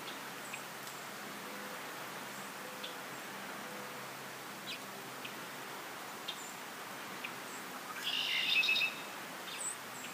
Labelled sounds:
Red-winged Blackbird (Agelaius phoeniceus)